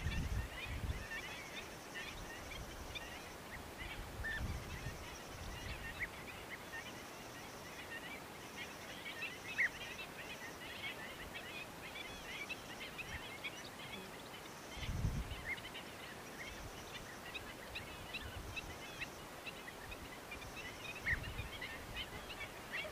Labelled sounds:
European Bee-eater (Merops apiaster)